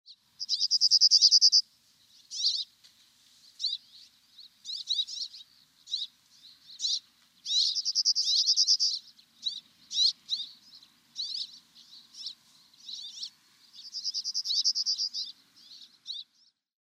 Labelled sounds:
Pine Bunting (Emberiza leucocephalos)
- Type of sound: song
- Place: Forested valley around Dulan, Qinghai, China
- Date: 2019-07-08 12:30